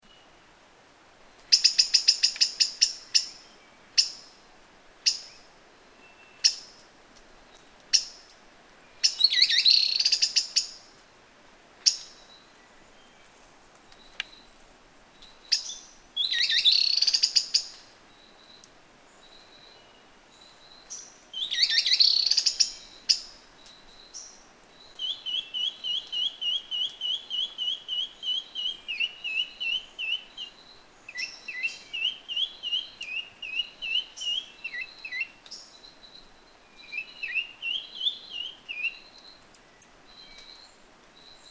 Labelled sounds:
Grey-throated Leaftosser (Sclerurus albigularis)
- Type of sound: call
- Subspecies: zamorae
- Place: Puerto Minero, Zamora-Chinchipe, Ecuador
- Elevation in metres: 1350
- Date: 2012-04-05 08:00
- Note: chatter calls in response to playback from a different bird than in XC108392. A fast series of 'chek' call notes lead into chatter calls and series of song-like notes. In the second half of the cut there are some extended series of song-like notes